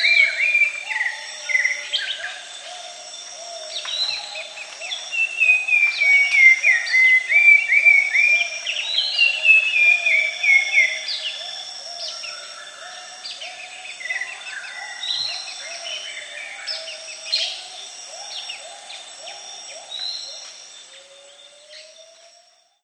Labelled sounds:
Rufous-crowned Babbler (Malacopteron magnum)
- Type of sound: song